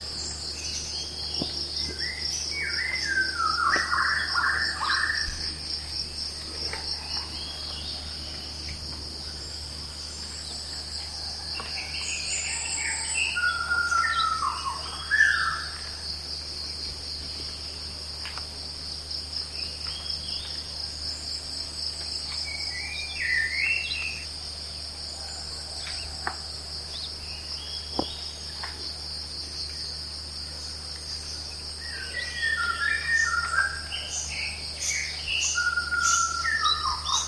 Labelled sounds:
White-crowned Shama (Copsychus stricklandii)
- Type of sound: call, song
- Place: Rainforest Discovery Center, Forest Trail, Sepilok, Sandakan, Sabah, Malaysia
- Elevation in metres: 20
- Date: 2015-01-10 09:30